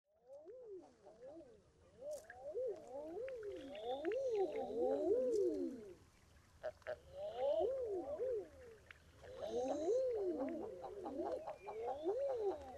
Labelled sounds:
Common Eider (Somateria mollissima)
- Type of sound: call, song
- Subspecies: mollissima
- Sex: female, male
- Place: Båstad, Skåne län, Sweden
- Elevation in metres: 0
- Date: 2016-03-24 12:00
- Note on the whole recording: Males displaying and females croaking